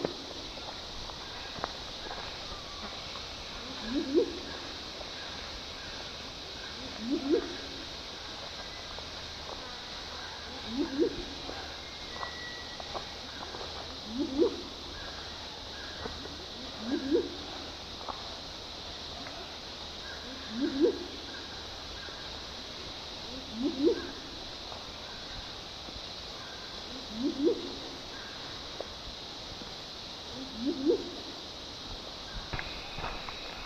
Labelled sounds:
Violaceous Coucal (Centropus violaceus)
- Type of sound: call